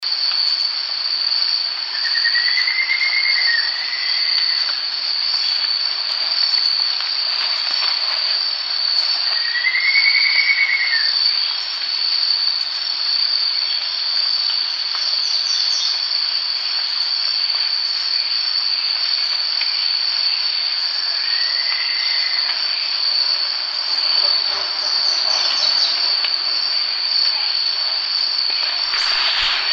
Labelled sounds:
Rusty-breasted Antpitta (Grallaricula ferrugineipectus)
- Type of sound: song
- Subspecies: ferrugineipectus
- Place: San Lorenzo ridge, Sierra Nevada de Santa Marta, Magdalena, Colombia
- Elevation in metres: 1300
- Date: 2019-08-14 07:00